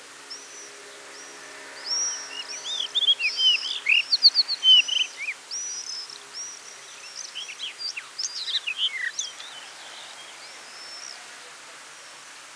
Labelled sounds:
Blue Rock Thrush (Monticola solitarius)
- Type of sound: song
- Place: Port-Vendres, Pyrénées-Orientales, Occitanie, France
- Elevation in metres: 50
- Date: 2018-05-20 06:30